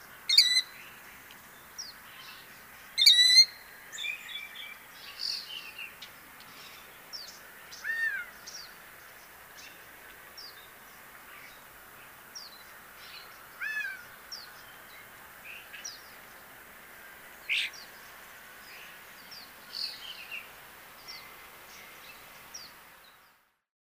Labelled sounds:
Common Starling (Sturnus vulgaris)
- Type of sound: song